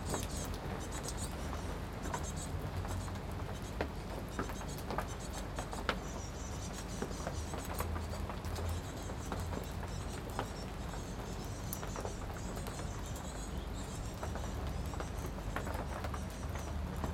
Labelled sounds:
Coal Tit (Periparus ater)
- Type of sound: begging call
- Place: Truskavets'ka city council (near Truskavets), Drohobyts'kyi district, Lviv Oblast, Ukraine
- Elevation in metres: 380
- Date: 2023-06-16 15:30